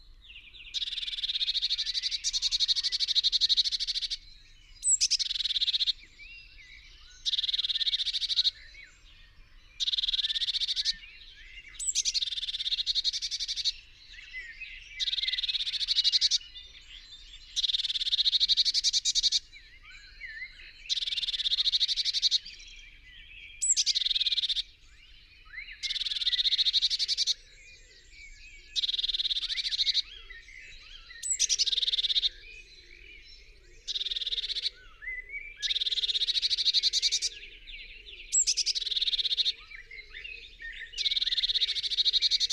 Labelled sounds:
Eurasian Blue Tit (Cyanistes caeruleus)